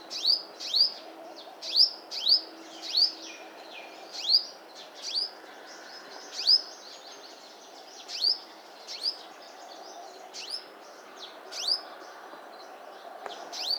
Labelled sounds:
Purple Sunbird (Cinnyris asiaticus)
- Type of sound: call
- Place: Barka, Al Batinah South Governorate, Oman
- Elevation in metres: 10
- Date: 2021-11-12 06:30